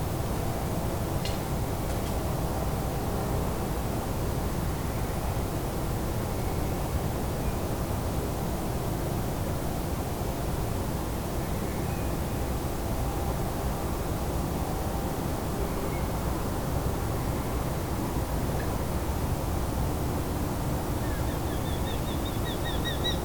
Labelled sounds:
Eurasian Hobby (Falco subbuteo)